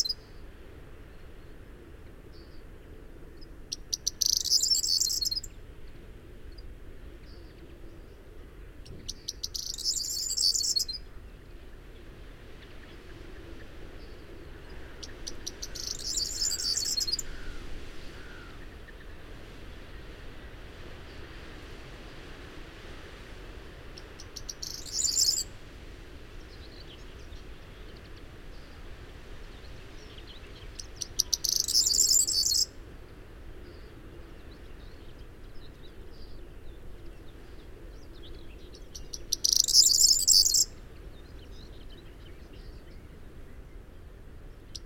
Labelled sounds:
Corn Bunting (Emberiza calandra)
- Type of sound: song